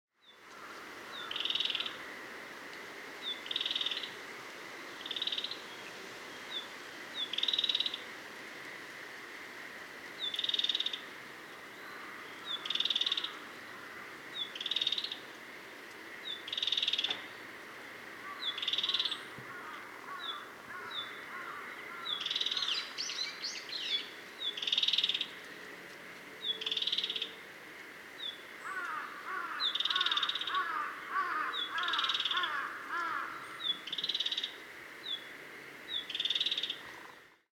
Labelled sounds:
Narcissus Flycatcher (Ficedula narcissina)
- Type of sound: call